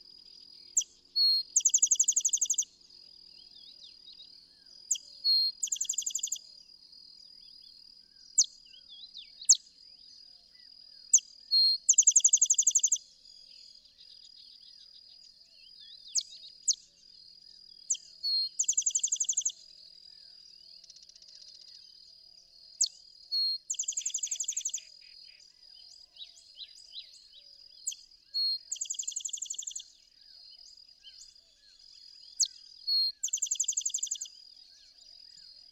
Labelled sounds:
Rufous-winged Sparrow (Peucaea carpalis)